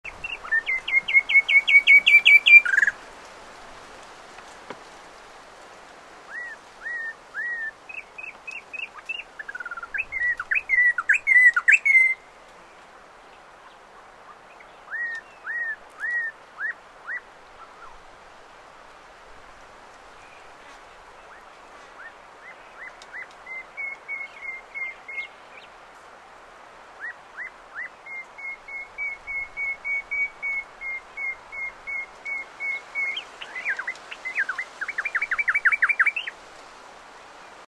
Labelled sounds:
White-browed Robin-Chat (Cossypha heuglini)
- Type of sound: song
- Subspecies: heuglini
- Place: Lake Mburo National Park, Uganda
- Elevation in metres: 1255
- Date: 2015-09-10 15:29
- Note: ID uncertain: bird not seen